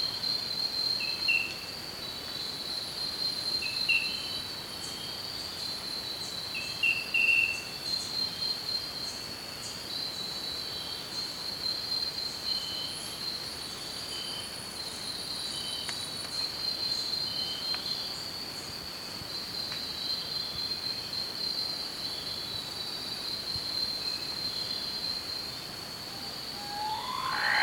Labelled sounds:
Wattled Guan (Aburria aburri)
- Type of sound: song